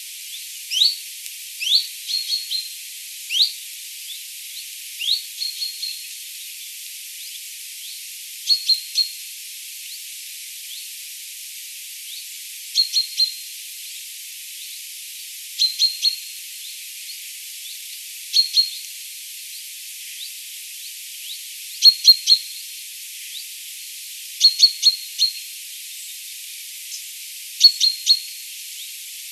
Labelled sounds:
Common Chaffinch (Fringilla coelebs)
- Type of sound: call